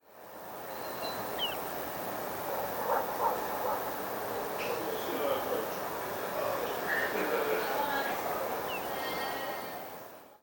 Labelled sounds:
Ruddy Turnstone (Arenaria interpres)
- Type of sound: nocturnal flight call
- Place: Tarnos, Landes, Nouvelle-Aquitaine, France
- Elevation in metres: 40
- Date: 2020-07-24 23:25